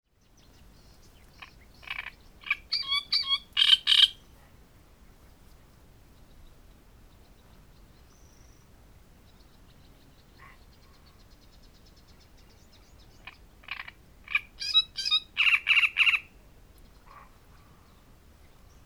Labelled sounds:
Great Reed Warbler (Acrocephalus arundinaceus)
- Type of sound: song
- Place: Działdowo (near Malinowo), działdowski, warmińsko-mazurskie, Poland
- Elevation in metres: 150
- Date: 2018-06-14 01:30